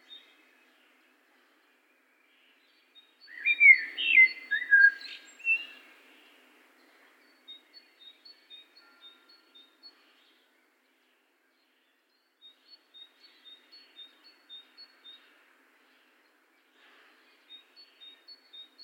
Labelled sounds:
Common Blackbird (Turdus merula)